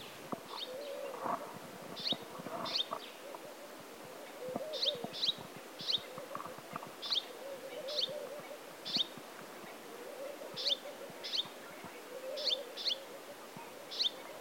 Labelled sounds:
White-bellied Sunbird (Cinnyris talatala)
- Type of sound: song
- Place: Klerksdorp, Southern DC, North West, South Africa
- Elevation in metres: 1400
- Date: 2018-06-19 07:00